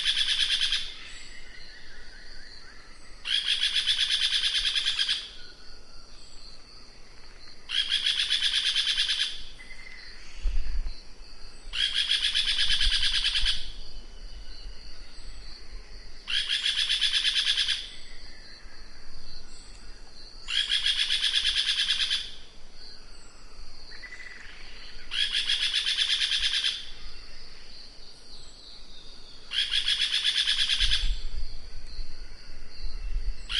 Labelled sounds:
Para Foliage-gleaner (Automolus paraensis)
- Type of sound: song